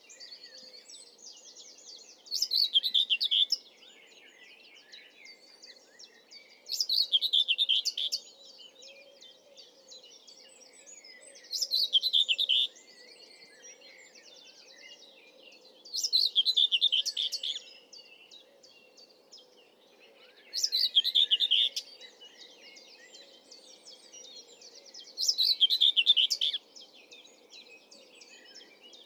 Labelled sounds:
Common Whitethroat (Curruca communis)
- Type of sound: song